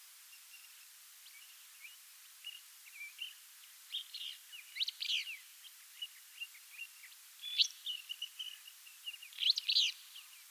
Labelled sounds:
Willow Flycatcher (Empidonax traillii)